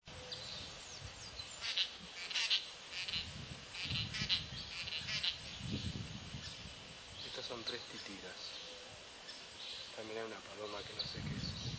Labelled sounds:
Masked Tityra (Tityra semifasciata)
- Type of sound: call
- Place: Summit Gardens, Ancón, Panamá, Panama
- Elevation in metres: 90
- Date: 1987-01-28 16:30